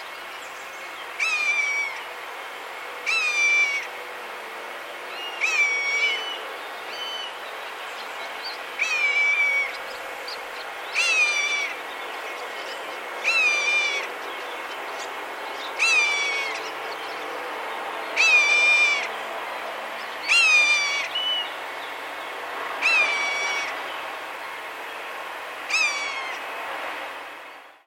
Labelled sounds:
Common Buzzard (Buteo buteo)
- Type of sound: call